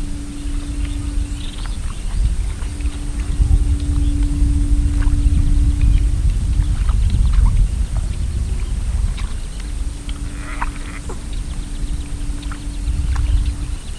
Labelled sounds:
Glossy Ibis (Plegadis falcinellus)
- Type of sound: call